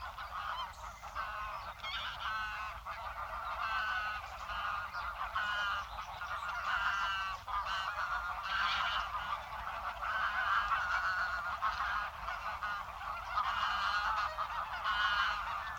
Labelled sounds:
Greylag Goose (Anser anser)